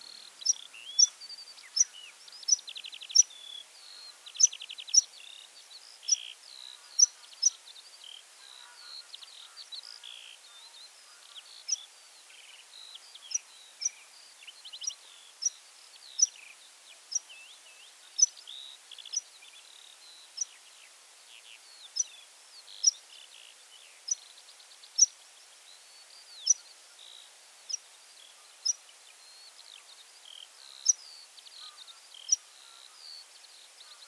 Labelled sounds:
Meadow Pipit (Anthus pratensis)
- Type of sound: alarm call, call
- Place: Kalmthout, Antwerpen, Vlaanderen, Belgium
- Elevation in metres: 20
- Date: 2019-04-13 00:00